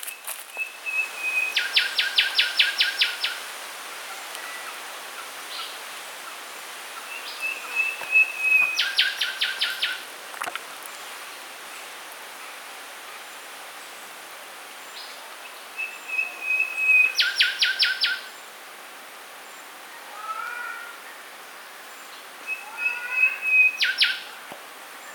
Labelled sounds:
Mangrove Whistler (Pachycephala cinerea)
- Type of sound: call